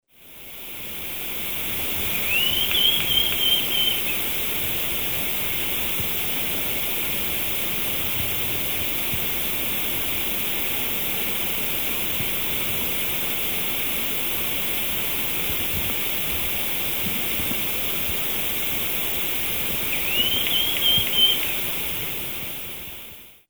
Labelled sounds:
Sooty-crowned Flycatcher (Myiarchus phaeocephalus)
- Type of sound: song
- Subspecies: interior
- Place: Cajamarca: Las Juntas, Río Tabaconas-Río Chinchipe junction, Peru
- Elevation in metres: 500